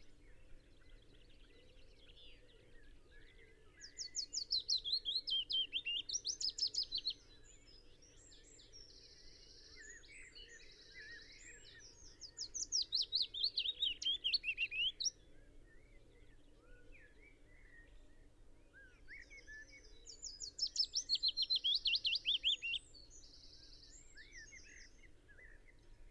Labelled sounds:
Willow Warbler (Phylloscopus trochilus)
- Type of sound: song